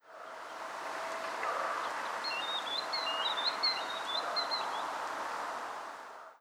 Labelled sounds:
Green Sandpiper (Tringa ochropus)
- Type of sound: nocturnal flight call
- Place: Tartu, Tartu City, Tartu maakond, Estonia
- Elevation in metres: 70
- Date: 2022-04-12 22:00